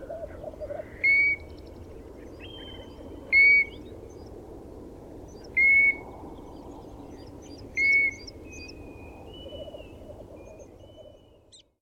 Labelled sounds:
European Golden Plover (Pluvialis apricaria)